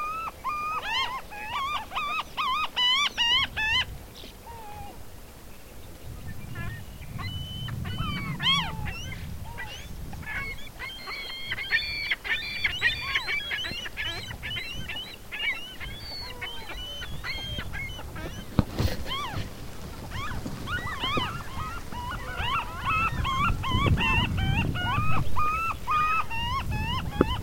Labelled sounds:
Franklin's Gull (Leucophaeus pipixcan)
- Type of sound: call